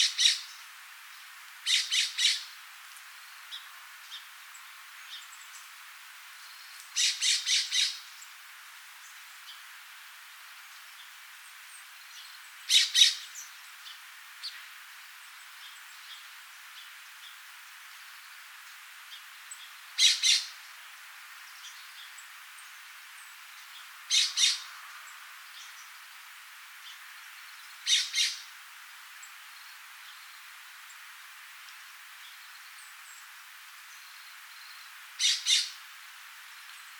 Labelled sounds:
California Scrub Jay (Aphelocoma californica)
- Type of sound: call
- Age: adult
- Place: Willamette Bluff, North Portland, Multnomah County, Oregon, United States
- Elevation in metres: 50
- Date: 2021-03-15 14:27